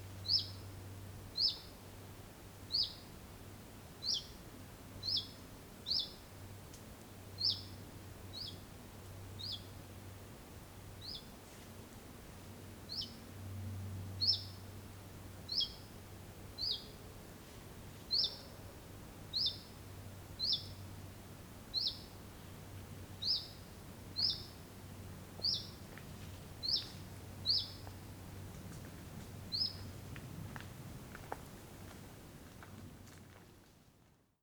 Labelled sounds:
Common Chiffchaff (Phylloscopus collybita)
- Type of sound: call